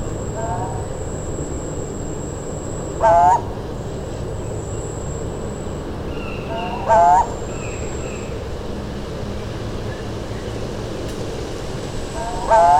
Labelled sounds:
Turquoise-browed Motmot (Eumomota superciliosa)
- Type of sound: song